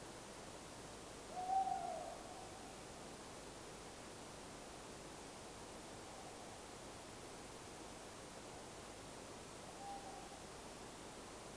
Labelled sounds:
Tawny Owl (Strix aluco)
- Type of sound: song